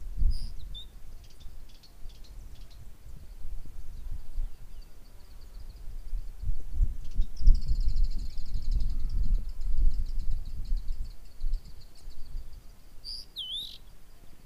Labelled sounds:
Littoral Rock Thrush (Monticola imerina)
- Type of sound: call
- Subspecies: imerina
- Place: Anakao, Atsimo-Andrefana, Toliara Province, Madagascar
- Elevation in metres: 10
- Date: 2023-12-31 07:00